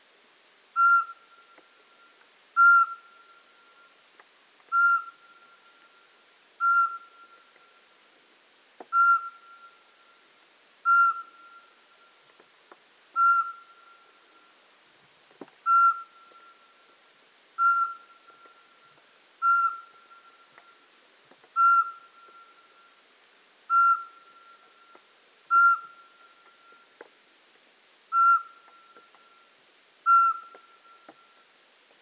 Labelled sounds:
Eurasian Pygmy Owl (Glaucidium passerinum)
- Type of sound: song
- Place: Straumsbukta SNI, Norway
- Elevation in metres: 10
- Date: 2013-04-19 00:15
- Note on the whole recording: Raindrops on parabola disturbs a little, but othervise clear and nice recording. Telinga PIP and Zoom h4n. Same bird as XC130385 but miclevel turned to 91. on the latter it was 100 (full gain)